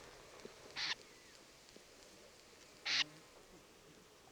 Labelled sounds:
Common Snipe (Gallinago gallinago)
- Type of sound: flight call
- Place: Durgun, Khovd, Mongolia
- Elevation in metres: 1200
- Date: 2022-09-03 09:00